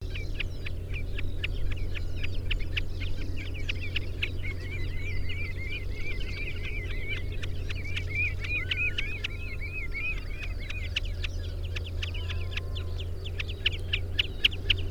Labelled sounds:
Common Snipe (Gallinago gallinago)
- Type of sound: call
- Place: Argyll and Bute, Scotland, United Kingdom
- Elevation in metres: 0
- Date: 2018-05-23 07:25